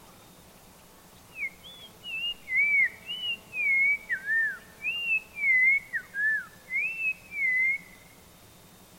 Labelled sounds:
Black-crowned Tchagra (Tchagra senegalus)
- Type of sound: song
- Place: Port Alfred, Western District, Eastern Cape, South Africa
- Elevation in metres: 130
- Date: 2016-05-22 07:00
- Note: One bird seen and heard calling at sunrise in low shrubland